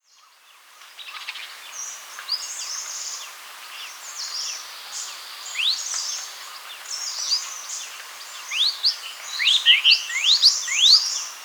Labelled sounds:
Scarlet Minivet (Pericrocotus speciosus)
- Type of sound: song
- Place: Doi Pha Hom Pok National Park (Doi Lang East), Thailand
- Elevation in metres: 1800
- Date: 2020-12-18 07:38